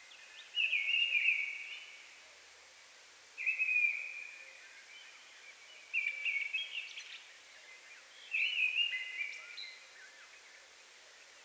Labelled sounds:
Mistle Thrush (Turdus viscivorus)
- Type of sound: song